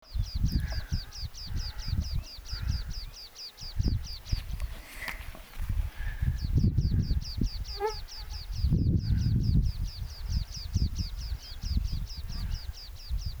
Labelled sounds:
Rufous-eared Warbler (Malcorus pectoralis)
- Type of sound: call
- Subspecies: ocularius
- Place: Veld at Florisbad, Soutpan, Free State, South Africa
- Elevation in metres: 1300
- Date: 2019-05-14 10:30